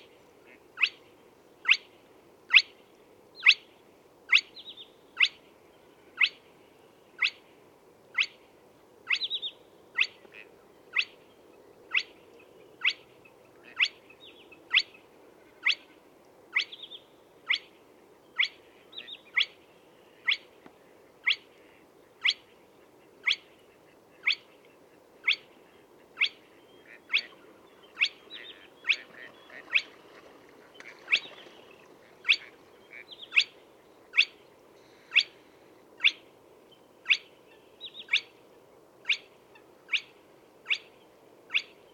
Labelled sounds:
Spotted Crake (Porzana porzana)
- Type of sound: song